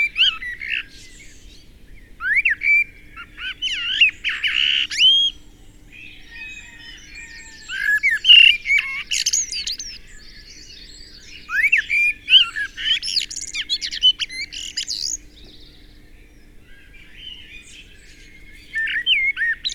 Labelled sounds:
Common Blackbird (Turdus merula)